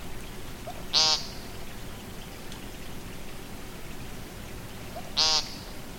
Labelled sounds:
American Woodcock (Scolopax minor)
- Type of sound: call
- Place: Smmons Rd - Marion County Texas, United States
- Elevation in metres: 100
- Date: 2012-01-29 20:19
- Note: The bird was close and the leading sound can be heard before the Peent.Clanking sound is an oil well pump - oil wells are all over east TX